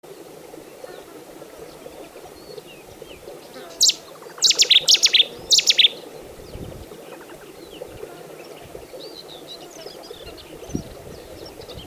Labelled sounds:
Cetti's Warbler (Cettia cetti)
- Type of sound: song
- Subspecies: albiventris
- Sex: male
- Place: Ayteke Bi District, Aktobe, Kazakhstan
- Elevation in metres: 240
- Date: 2014-05-17 14:00